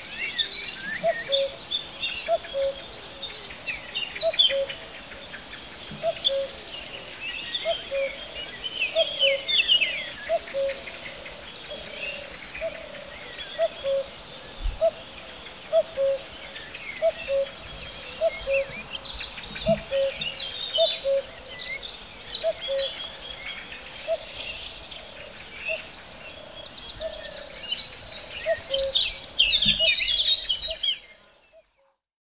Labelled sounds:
Common Cuckoo (Cuculus canorus)
- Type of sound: song